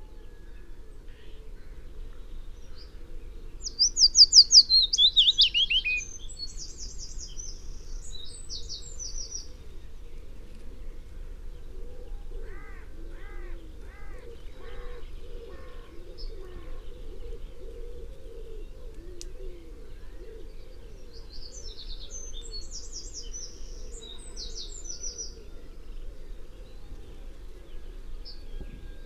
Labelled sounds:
Willow Warbler (Phylloscopus trochilus)
- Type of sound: song